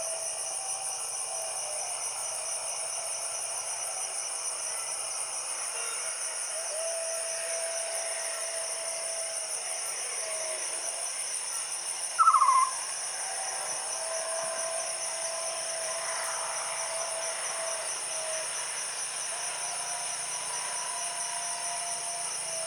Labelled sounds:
African Scops Owl (Otus senegalensis)
- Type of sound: call